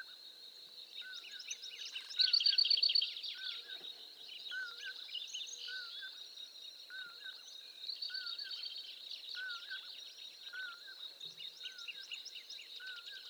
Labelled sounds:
Common Poorwill (Phalaenoptilus nuttallii)